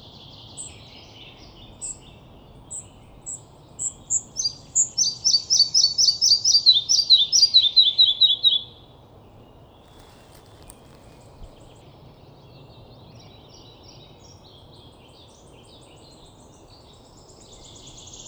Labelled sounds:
Red-breasted Flycatcher (Ficedula parva)
- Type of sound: song